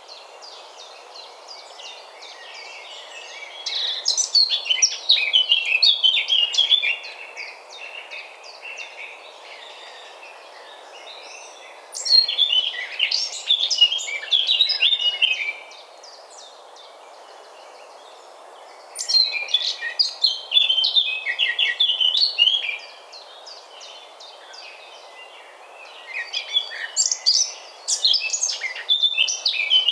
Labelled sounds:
Eurasian Blackcap (Sylvia atricapilla)
- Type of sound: song